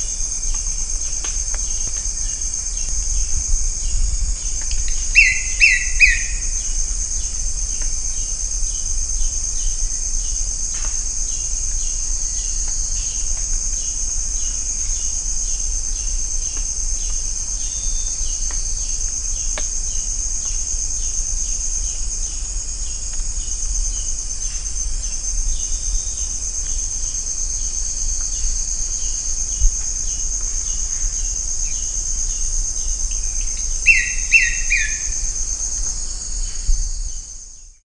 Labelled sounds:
Brownish Twistwing (Cnipodectes subbrunneus)
- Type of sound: song?